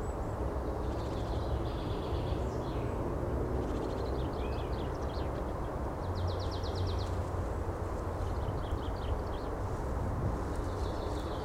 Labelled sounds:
Marsh Tit (Poecile palustris)
- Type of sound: song